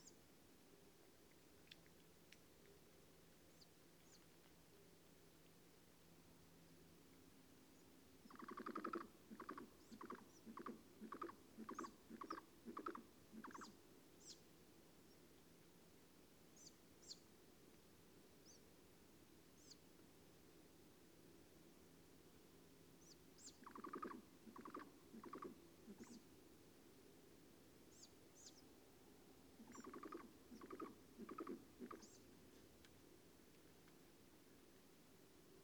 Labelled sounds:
Great Grey Owl (Strix nebulosa)